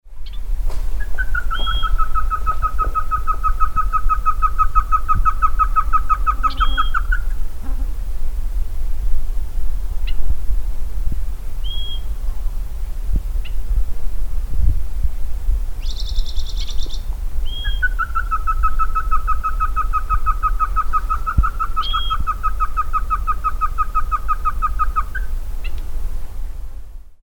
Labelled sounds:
Pacific Pygmy Owl (Glaucidium peruanum)
- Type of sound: song?
- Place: above San Marcos, Cajamarca, Peru
- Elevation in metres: 2600
- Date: 2010-11-20 9:55
- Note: Elevation approximate. After human imitation